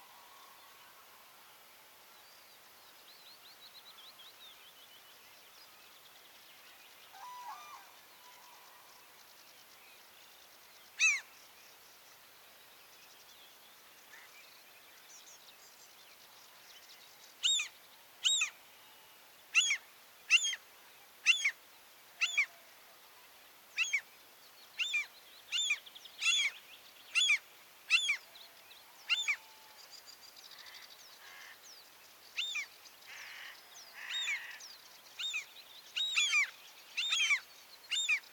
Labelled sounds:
Common Gull (Larus canus)
- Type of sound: alarm call